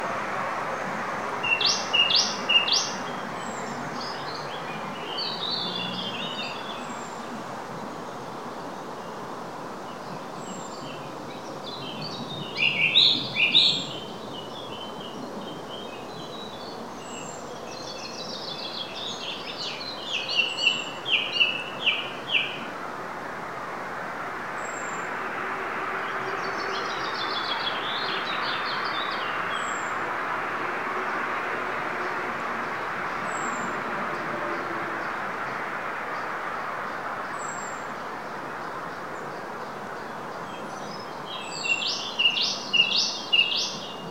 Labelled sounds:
Song Thrush (Turdus philomelos)
- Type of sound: song
- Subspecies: clarkei
- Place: Hesse (near Nauheim), Darmstadt, Hessen, Germany
- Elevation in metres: 90
- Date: 2018-05-15 08:00